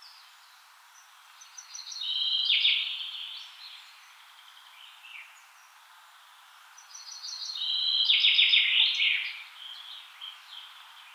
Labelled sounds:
Common Chaffinch (Fringilla coelebs)
- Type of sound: song